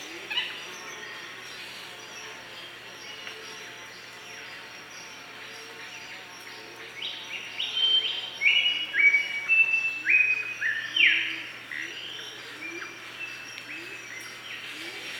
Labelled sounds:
Grey Whistler (Pachycephala simplex)
- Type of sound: song